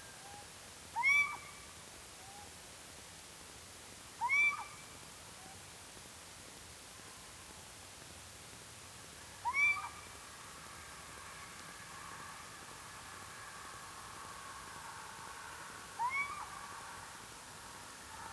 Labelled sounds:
Little Owl (Athene noctua)